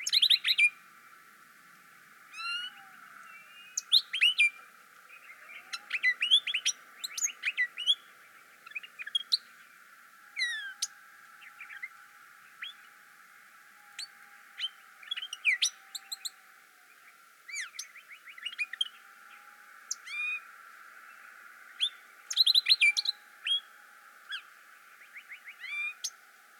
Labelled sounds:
Arabian Golden-winged Grosbeak (Rhynchostruthus percivali)
- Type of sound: song